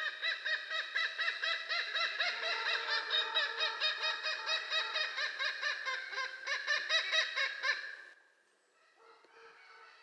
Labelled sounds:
Thick-billed Parrot (Rhynchopsitta pachyrhyncha)
- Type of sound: call